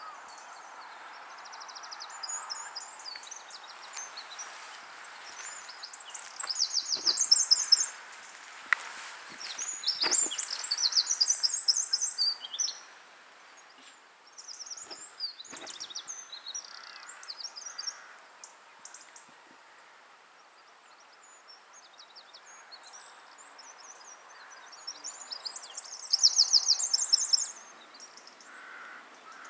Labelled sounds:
Eurasian Wren (Troglodytes troglodytes)
- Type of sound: song